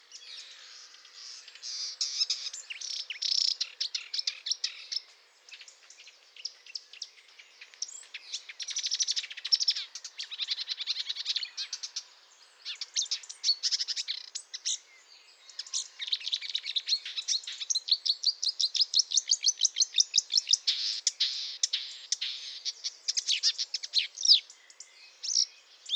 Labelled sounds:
Marsh Warbler (Acrocephalus palustris)
- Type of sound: mimicry/imitation, song
- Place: Gif-sur-Yvette, Essonne, Île-de-France, France
- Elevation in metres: 60
- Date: 2020-05-22 06:00